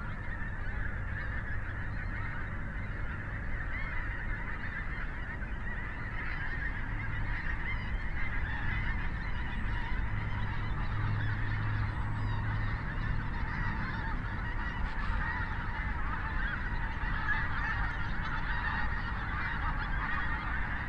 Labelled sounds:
Pink-footed Goose (Anser brachyrhynchus)